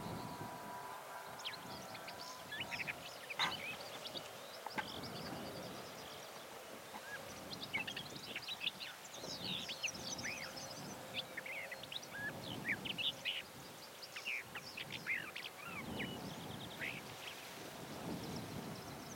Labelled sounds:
Common Whitethroat (Curruca communis)
- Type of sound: song